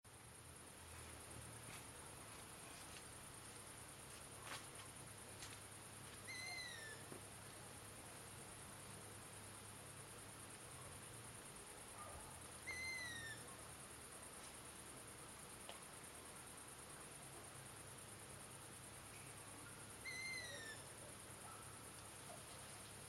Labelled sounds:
Long-eared Owl (Asio otus)
- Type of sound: begging call
- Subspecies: otus
- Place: Toky, Pidvolochys'kyi district, Ternopil's'ka oblast, Ukraine
- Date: 2018-07-25 22:11